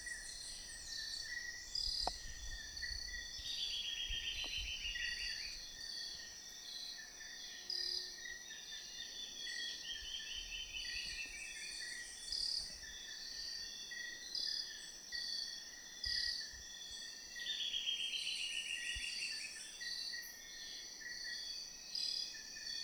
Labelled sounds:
Lesser Woodcreeper (Xiphorhynchus fuscus)
- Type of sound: call